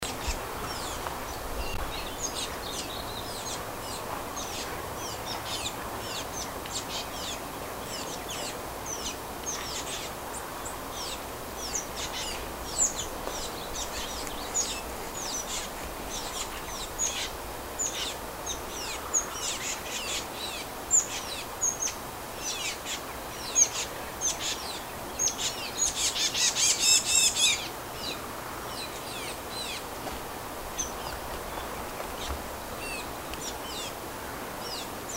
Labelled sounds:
Black-crested Titmouse (Baeolophus atricristatus)
- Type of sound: begging call, call
- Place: Friedrich Park, San Antonio, Bexar, Texas, United States
- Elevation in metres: 380
- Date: 2013-06-27 16:30
- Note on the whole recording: Several birds moving through open woodland with juveniles begging food from adults